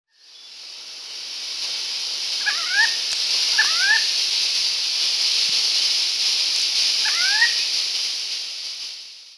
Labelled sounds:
Ruddy Foliage-gleaner (Clibanornis rubiginosus)
- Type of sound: song
- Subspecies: fumosus
- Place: Estación Biológica Las Cruces, San Vito de Coto Brus, Puntarenas, Costa Rica
- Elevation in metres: 1100
- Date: 2016-02-22 08:30